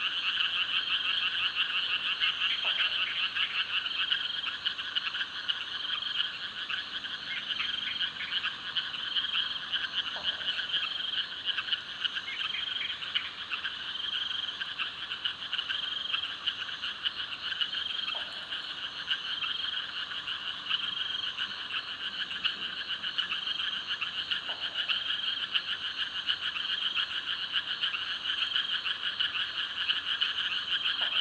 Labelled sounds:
Broad-palmed Frog (Litoria latopalmata)
- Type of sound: advertisement call